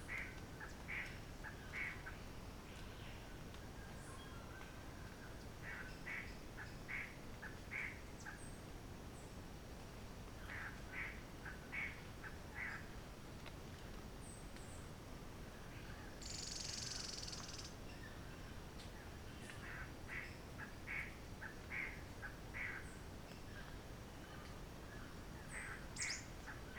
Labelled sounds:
Grey Antbird (Cercomacra cinerascens)
- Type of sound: song